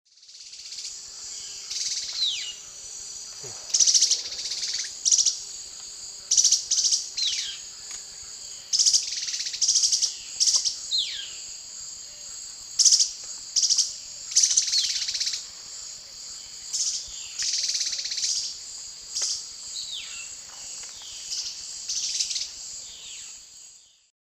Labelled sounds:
Spot-winged Antbird (Myrmelastes leucostigma)
- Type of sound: call
- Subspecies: subplumbeus
- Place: Sucumbíos: 'La Selva Jungle Lodge', n bank Río Napo, Ecuador
- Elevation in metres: 220